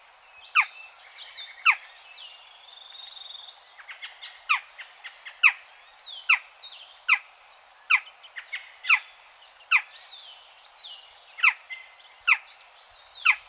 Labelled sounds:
Junin Tapaculo (Scytalopus gettyae)
- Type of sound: song